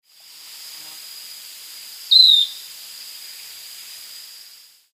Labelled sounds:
Rufous Casiornis (Casiornis rufus)
- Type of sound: song
- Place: Acambuco, Tartagal, Salta, Argentina
- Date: 2005-08-10